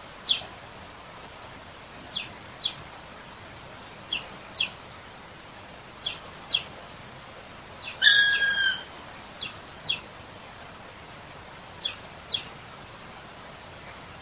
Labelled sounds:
Black Woodpecker (Dryocopus martius)